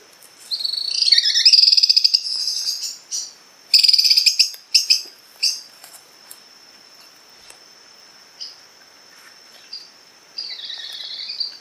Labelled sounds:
Rufous-breasted Leaftosser (Sclerurus scansor)
- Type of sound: duet, song
- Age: adult
- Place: Fazenda Grotão, Planaltina, Brasilia, Distrito Federal, Brazil
- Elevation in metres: 1000
- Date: 2022-04-09 16:39